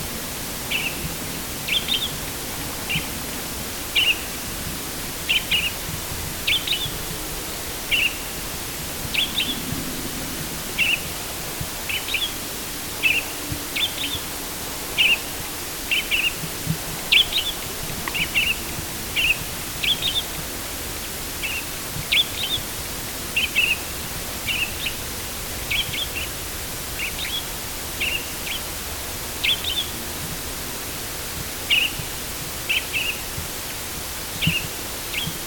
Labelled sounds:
Purple Finch (Haemorhous purpureus)
- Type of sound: song
- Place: Glendora Ridge Road, San Gabriel Mountains, Los Angeles County, California, United States
- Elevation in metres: 1300
- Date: 2018-03-11 13:40
- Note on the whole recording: Recorded in a forested, north-facing slope. Equipment: Sony PCM-M10 recorder, Sennheiser ME62 microphone, and a Telinga 22 inch parabola. Edits: trimmed and normalized to -3 dB